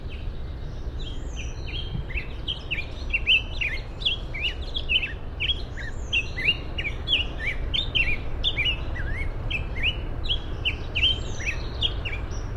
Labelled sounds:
Black-headed Grosbeak (Pheucticus melanocephalus)
- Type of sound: song
- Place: La cantera Oriental REPSA CU Mexico DF, Mexico
- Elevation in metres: 2300
- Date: 2016-05-26 07:30